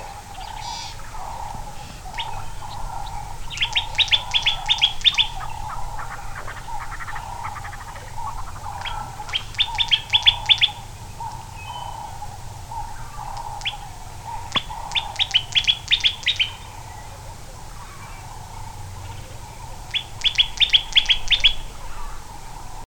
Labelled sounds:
Grey-backed Camaroptera (Camaroptera brevicaudata)